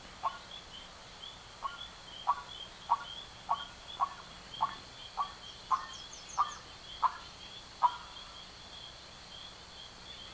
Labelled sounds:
Cauca Guan (Penelope perspicax)